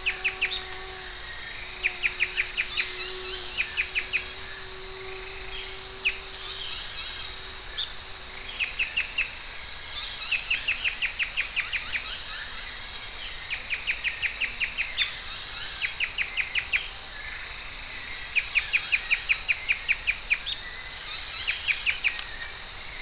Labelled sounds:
Rufous-margined Antwren (Herpsilochmus rufimarginatus)
- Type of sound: call